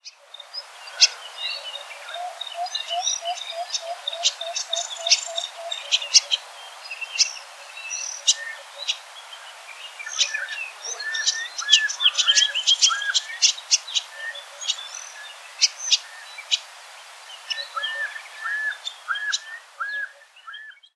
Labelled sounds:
Pearl-breasted Swallow (Hirundo dimidiata)
- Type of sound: begging call
- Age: juvenile
- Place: City of Matlosana, Southern DC, North West, South Africa
- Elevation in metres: 1400
- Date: 2019-11-18 07:00
- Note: Four calling juveniles perched on fence